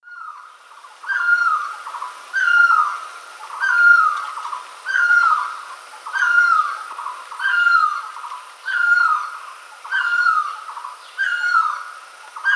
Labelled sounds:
Great Barbet (Psilopogon virens)
- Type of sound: song
- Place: Phanoenthung, Kaengkrachan NP, Thailand
- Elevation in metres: 900
- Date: 2014-04-02 15:30